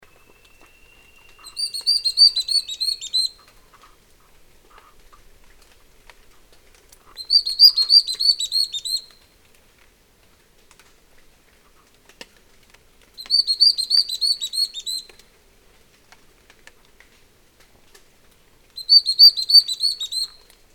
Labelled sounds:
White-bibbed Antbird (Myrmoderus loricatus)
- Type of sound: song
- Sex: male, uncertain
- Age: adult
- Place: RPPN Serra Bonita, Brazil
- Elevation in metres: 850
- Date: 2020-08-02 11:00